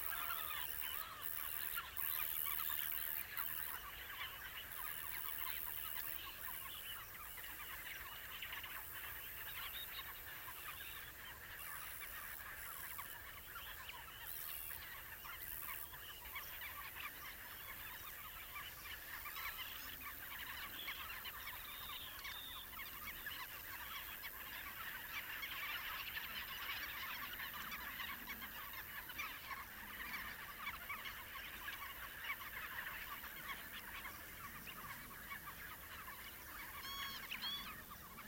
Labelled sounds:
Black-tailed Godwit (Limosa limosa)
- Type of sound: Roosting flock